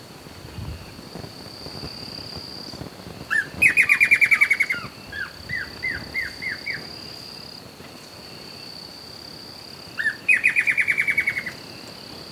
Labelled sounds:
Blackish Antbird (Cercomacroides nigrescens)
- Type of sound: song
- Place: Plataforma, San Martin, Peru
- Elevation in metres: 1600
- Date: 2014-06-25 07:00